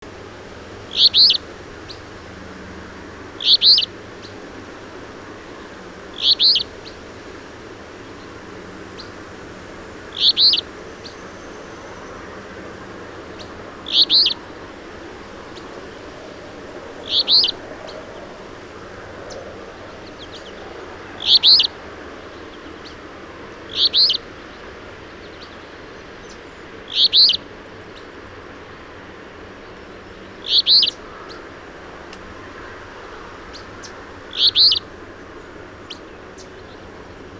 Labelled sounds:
Alder Flycatcher (Empidonax alnorum)
- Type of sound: song
- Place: Kettle Moraine State Park, South Unit, Waukesha Co., Wisconsin, United States
- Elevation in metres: 270
- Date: 2009-08-01 08:00